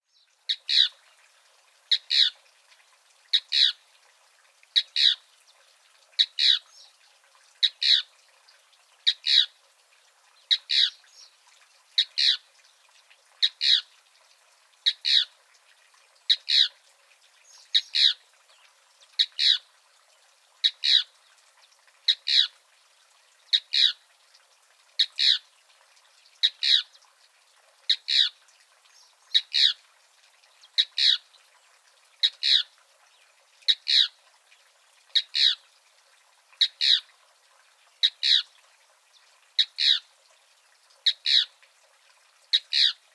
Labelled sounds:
White-browed Tapaculo (Scytalopus superciliaris)
- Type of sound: song
- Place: Tafí del Valle, Tafí del Valle, Tucumán, Argentina
- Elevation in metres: 2800
- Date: 2017-11-12 18:30
- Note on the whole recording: The bird sang for minutes by a small mountain stream